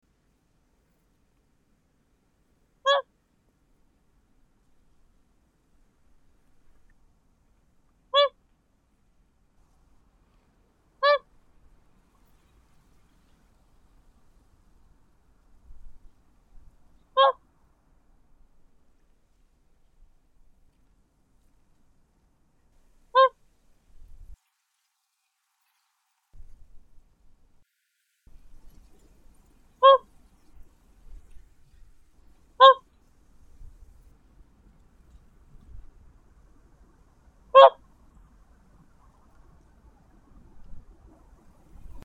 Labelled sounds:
Whooper Swan (Cygnus cygnus)
- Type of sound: call
- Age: adult
- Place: Oost-Vlieland, Vlieland, Friesland, Netherlands
- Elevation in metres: 0
- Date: 2019-10-26 10:30
- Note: Heavy noice reduction required to remove noise from heavy winds. Bird was on approx 10 meters away in a pond